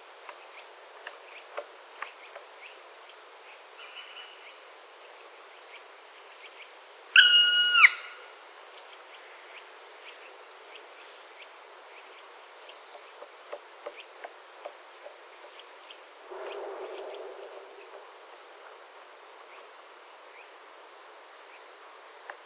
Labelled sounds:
Black Woodpecker (Dryocopus martius)
- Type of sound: call